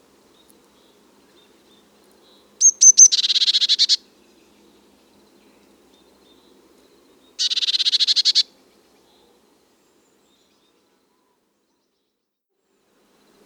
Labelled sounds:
Eurasian Blue Tit (Cyanistes caeruleus)
- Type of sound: call